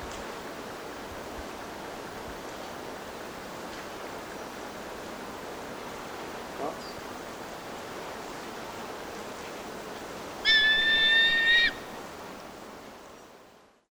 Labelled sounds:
Solitary Eagle (Buteogallus solitarius)
- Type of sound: call